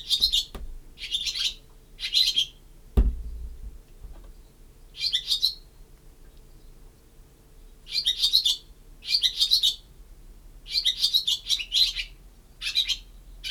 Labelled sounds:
Barn Swallow (Hirundo rustica)
- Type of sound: call